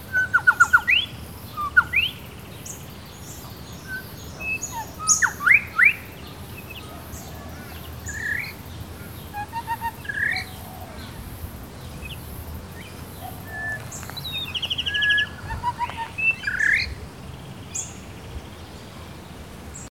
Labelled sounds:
Grey Shrikethrush (Colluricincla harmonica)
- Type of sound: song